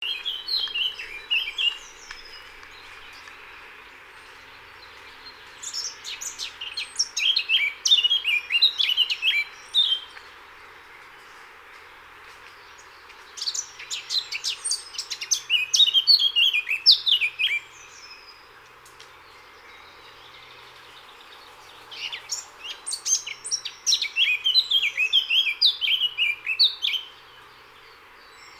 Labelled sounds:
Eurasian Blackcap (Sylvia atricapilla)
- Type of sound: song
- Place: Paris, Paris, Île-de-France, France
- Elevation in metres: 80
- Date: 2011-04-10 07:30